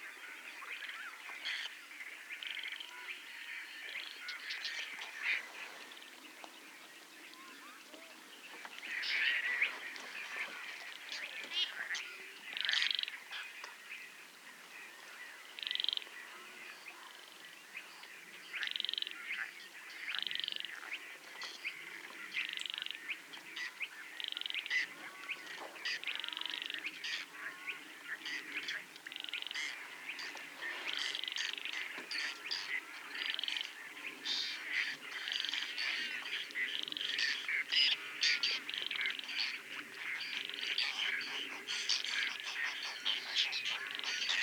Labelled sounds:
Spotted Crake (Porzana porzana)
- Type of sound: song